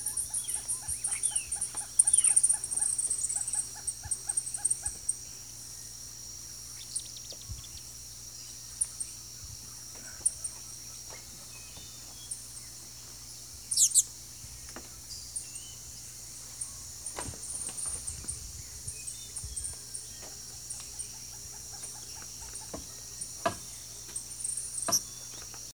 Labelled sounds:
Crowned Slaty Flycatcher (Griseotyrannus aurantioatrocristatus)
- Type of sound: call